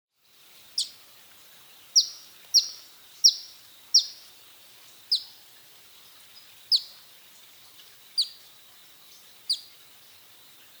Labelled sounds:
Black Phoebe (Sayornis nigricans)
- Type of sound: call
- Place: Hollenbeck Canyon Trail, Jamul, San Diego County, California, United States
- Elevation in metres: 240
- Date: 2012-11-08 10:12